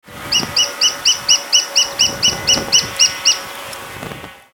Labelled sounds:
Lesser Spotted Woodpecker (Dendrocopos minor)
- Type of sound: call
- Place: Wanstead Flats, London, United Kingdom
- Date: 2010-04-27 18:00
- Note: Background wind and model plane noise